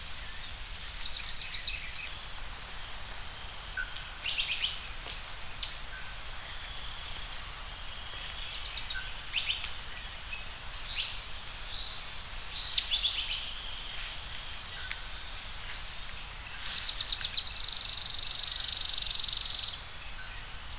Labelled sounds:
Streak-capped Antwren (Terenura maculata)
- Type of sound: call, song
- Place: Intervales National Park, Sao Paulo, Brazil
- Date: 2004-08-05 11:00
- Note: ID certainty 100%. (Archiv. tape 331 side A track 35 seq. A)